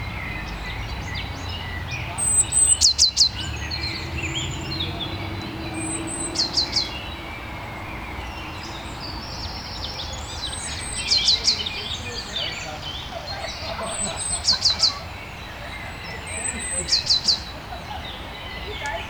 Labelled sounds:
Eurasian Blue Tit (Cyanistes caeruleus)
- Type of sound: song
- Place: Gemeinde Schlins (near Schlins), Feldkirch, Vorarlberg, Austria
- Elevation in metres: 550
- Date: 2021-03-28 10:00